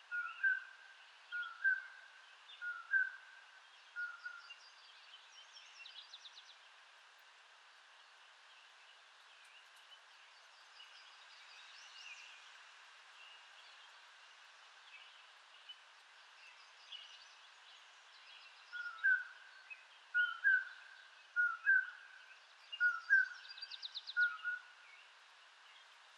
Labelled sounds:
Common Poorwill (Phalaenoptilus nuttallii)
- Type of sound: song